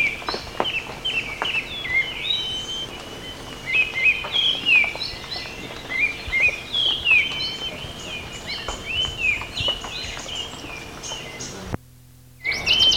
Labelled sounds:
Great Thrush (Turdus fuscater)